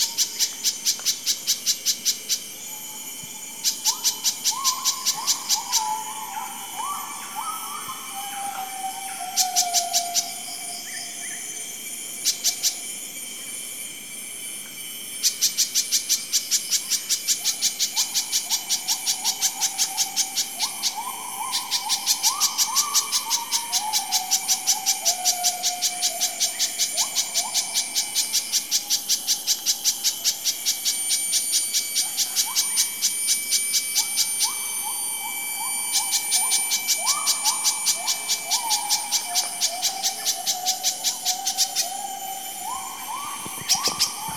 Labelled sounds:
Little Spiderhunter (Arachnothera longirostra)
- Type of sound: song
- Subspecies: cinireicollis
- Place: Johor, Panti Forest Reserve, Malaysia
- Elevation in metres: 30
- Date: 2019-10-10 09:00